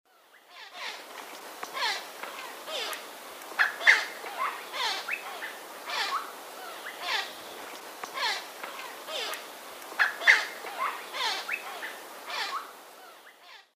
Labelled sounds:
Russet-backed Oropendola (Psarocolius angustifrons)
- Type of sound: call
- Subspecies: angustifrons
- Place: Napo: 'Cabañas San Isidro', 1-2 km SW Cosanga, Ecuador
- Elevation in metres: 2050